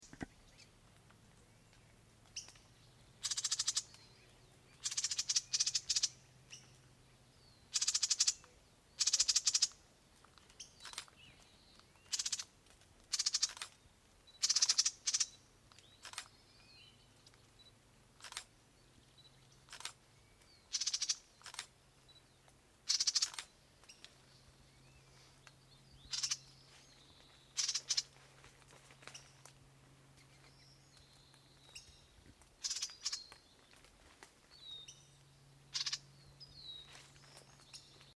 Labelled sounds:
Sinaloa Wren (Thryophilus sinaloa)
- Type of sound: call
- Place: Huachuca Canyon - bridge at 0.2 miles, Cochise County, AZ, United States
- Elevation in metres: 1600
- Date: 2013-09-08 08:31